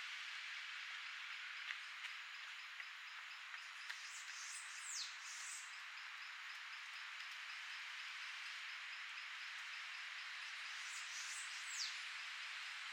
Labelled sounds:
Bananaquit (Coereba flaveola)
- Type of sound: song